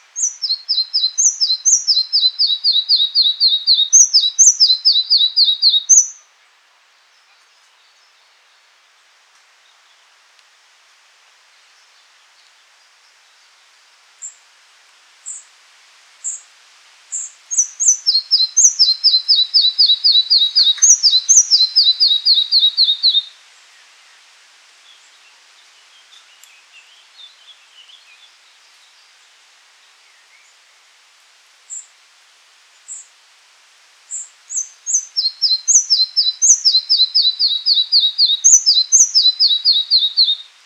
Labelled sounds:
Red-breasted Flycatcher (Ficedula parva)
- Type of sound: song